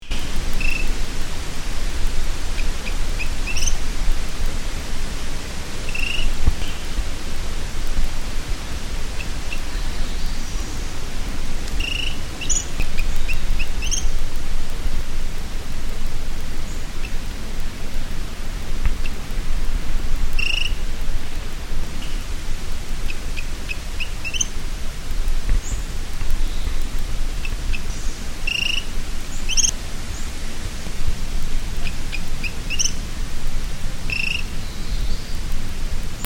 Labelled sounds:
Eared Pygmy Tyrant (Myiornis auricularis)
- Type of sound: song
- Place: Fazenda Castanheiras (APA -Bororé - Colonia) São Paulo, SP, Brazil
- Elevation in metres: 760
- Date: 2009-11-17 10:00
- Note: group with 4 indiv. foraging